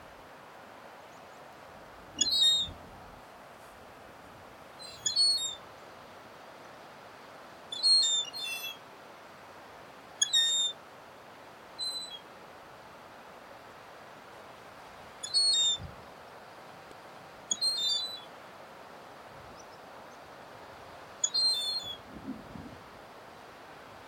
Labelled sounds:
European Herring Gull (Larus argentatus)
- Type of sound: begging call
- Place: Ouessant, Finistère, Bretagne, France
- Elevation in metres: 20
- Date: 2017-09-22 10:30
- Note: first winter bird asking for food